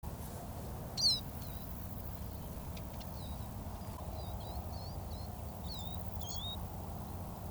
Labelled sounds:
Eurasian Siskin (Spinus spinus)
- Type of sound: call
- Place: Cheboksarskiy rayon, Chuvashia, Russian Federation
- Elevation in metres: 130
- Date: 2013-09-08 09:00